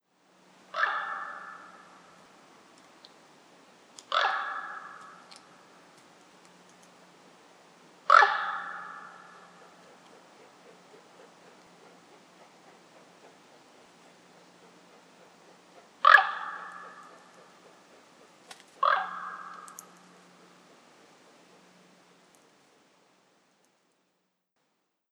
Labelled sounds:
Northern Raven (Corvus corax)
- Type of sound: flight call
- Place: Stor-Bränntjärnmyran, Vindeln Municipality, Västerbottens län, Sweden
- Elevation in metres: 220
- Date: 2021-10-11 16:00